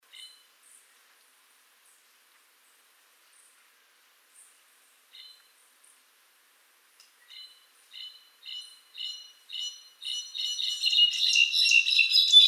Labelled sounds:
Brown-backed Solitaire (Myadestes occidentalis)
- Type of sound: song
- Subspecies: oberholseri
- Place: Limonar, near El Triunfo, Chiapas, Mexico
- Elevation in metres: 1200
- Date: 2015-03-27 12:30
- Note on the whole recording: changed perches two times, one of which I missed for one song